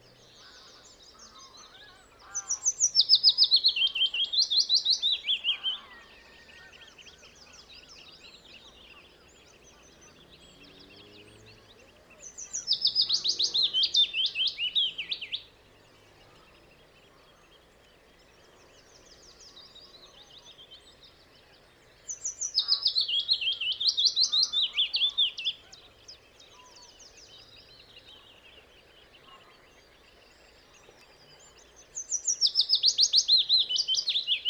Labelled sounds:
Willow Warbler (Phylloscopus trochilus)
- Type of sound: song